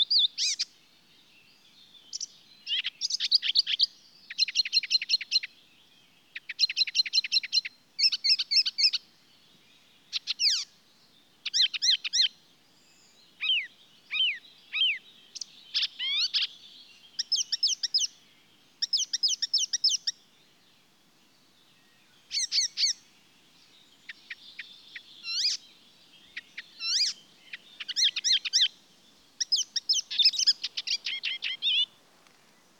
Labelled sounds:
Icterine Warbler (Hippolais icterina)
- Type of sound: song